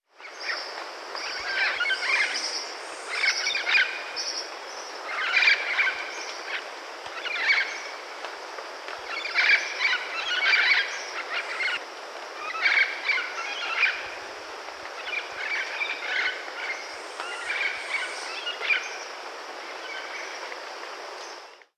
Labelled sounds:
Scaly-naped Amazon (Amazona mercenarius)
- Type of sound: call
- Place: Abra Patricia road, San Martín, Peru
- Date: 2007-12-31 14:30
- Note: (Archiv. tape 524 side A track 56 seq. A)